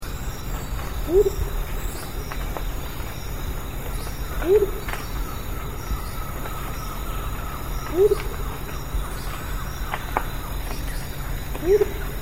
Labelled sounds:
Amazonian Motmot (Momotus momota)
- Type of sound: song
- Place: Km 6 on road to Warnes, Riberalta, Beni, Bolivia
- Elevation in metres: 135
- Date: 1994-04-03 7:15